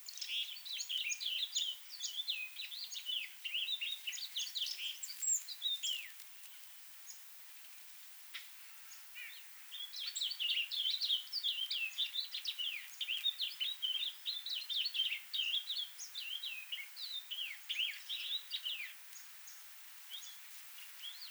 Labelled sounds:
Purple Finch (Haemorhous purpureus)
- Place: Richardson Nature Center (near Bloomington), Hennepin County, Minnesota, United States
- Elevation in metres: 280
- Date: 2023-02-08 10:30